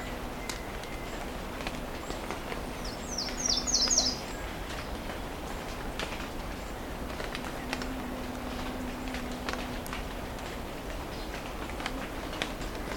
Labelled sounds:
Slate-throated Whitestart (Myioborus miniatus)